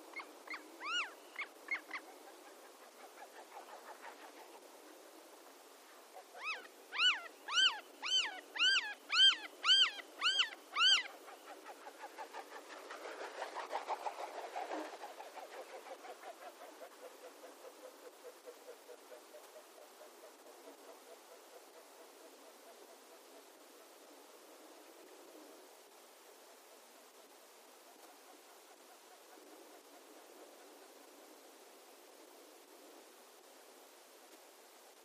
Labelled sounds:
Long-tailed Jaeger (Stercorarius longicaudus)
- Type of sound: call